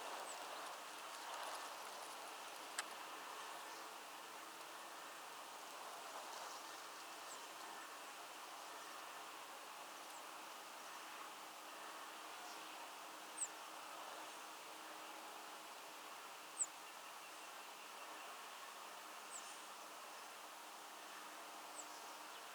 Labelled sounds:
Rock Bunting (Emberiza cia)